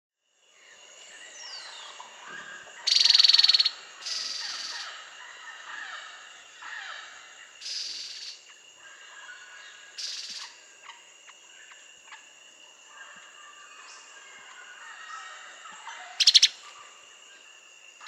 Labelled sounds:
Ferruginous-backed Antbird (Myrmoderus ferrugineus)
- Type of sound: call
- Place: Mozeskreek area, W Suriname, Suriname
- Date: 2014-03-14 08:30